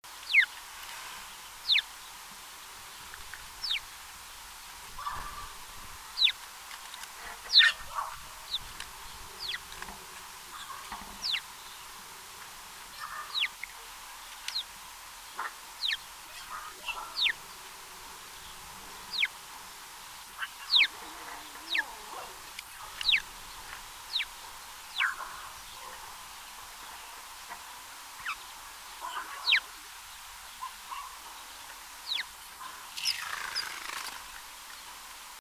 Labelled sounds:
House Sparrow (Passer domesticus)
- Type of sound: call
- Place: Gmina Pomiechówek (near Bronisławka), Nowy Dwór Mazowiecki County, Masovian Voivodeship, Poland
- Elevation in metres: 70
- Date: 2011-03-26 10:00